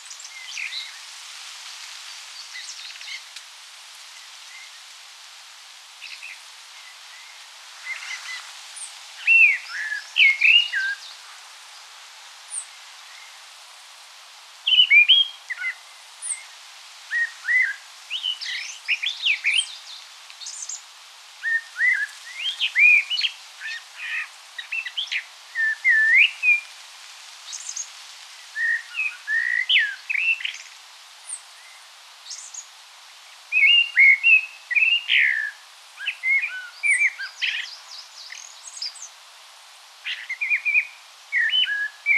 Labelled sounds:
Chinese Thrush (Turdus mupinensis)
- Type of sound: song